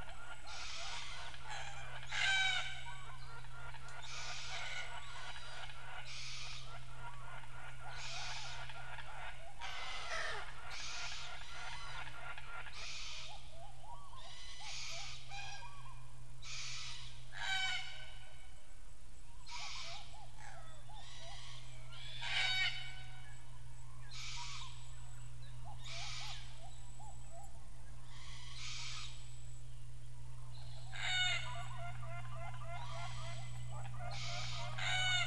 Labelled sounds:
Red-tailed Black Cockatoo (Calyptorhynchus banksii)
- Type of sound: call